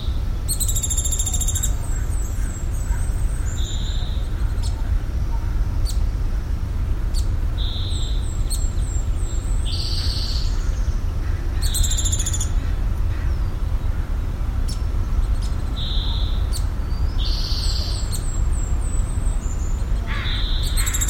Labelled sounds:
Downy Woodpecker (Dryobates pubescens)